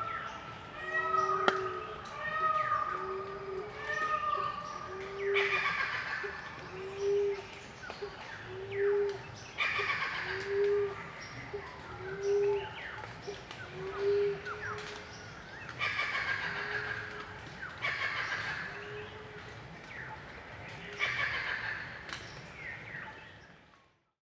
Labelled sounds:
Stork-billed Kingfisher (Pelargopsis capensis)
- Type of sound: call